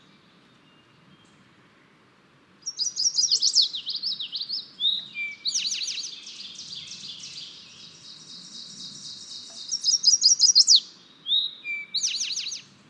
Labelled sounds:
Chestnut-sided Warbler (Setophaga pensylvanica)
- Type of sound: song
- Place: Lancy Brook Wetlands Brookline / Mason, Hillsborough County, New Hampshire, United States
- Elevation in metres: 110
- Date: 2021-05-16 06:00